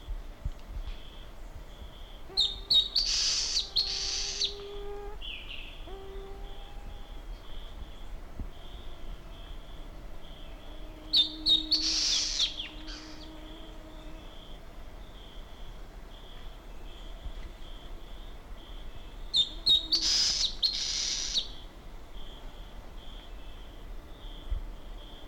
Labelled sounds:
Streak-headed Antbird (Drymophila striaticeps)
- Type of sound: song